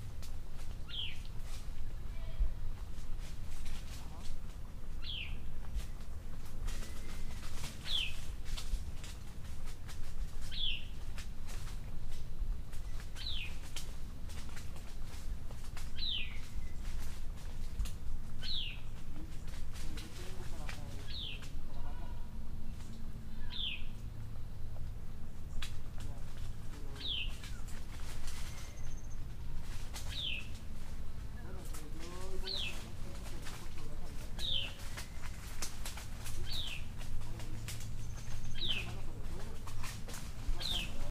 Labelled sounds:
Grey-cheeked Thrush (Catharus minimus)
- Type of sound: call